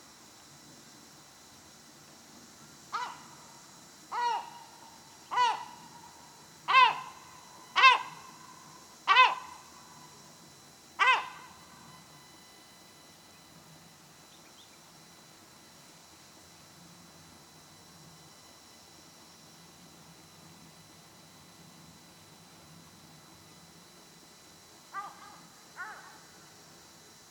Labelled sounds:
Yellow-legged Gull (Larus michahellis)